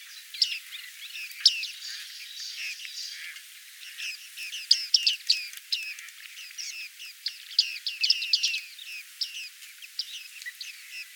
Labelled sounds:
Bearded Reedling (Panurus biarmicus)